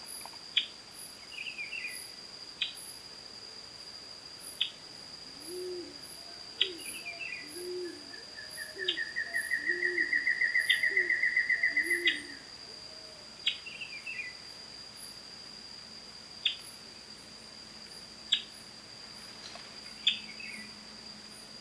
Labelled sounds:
Rusty-fronted Tody-Flycatcher (Poecilotriccus latirostris)
- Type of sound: call
- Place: Taquaral de Goiás, Taquaral de Goiás, Goiás, Brazil
- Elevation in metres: 750
- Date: 2022-01-27 8:02